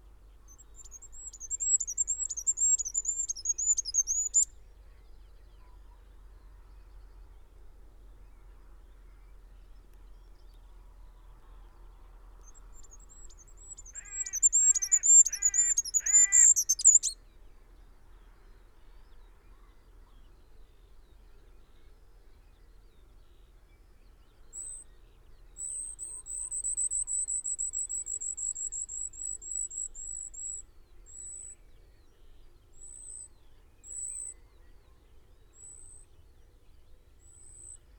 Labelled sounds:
Goldcrest (Regulus regulus)